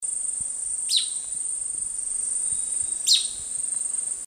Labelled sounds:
Black-faced Antbird (Myrmoborus myotherinus)
- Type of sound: call
- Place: Allpahuayo-Mishana reserve, Peru